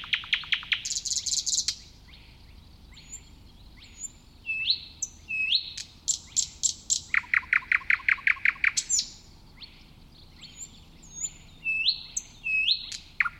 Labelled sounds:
Thrush Nightingale (Luscinia luscinia)
- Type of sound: song